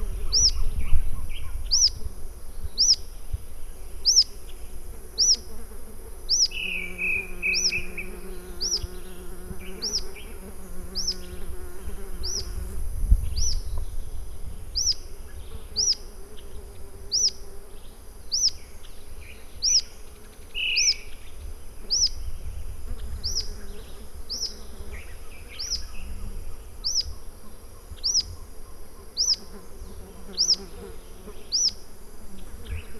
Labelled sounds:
Rough-legged Tyrannulet (Phyllomyias burmeisteri)
- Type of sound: song